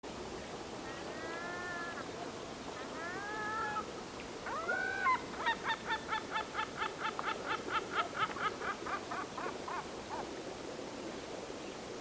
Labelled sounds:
Caspian Gull (Larus cachinnans)
- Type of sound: song
- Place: Kozlovskiy rayon, Chuvashia, Russian Federation
- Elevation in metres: 50
- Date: 2015-07-25 06:30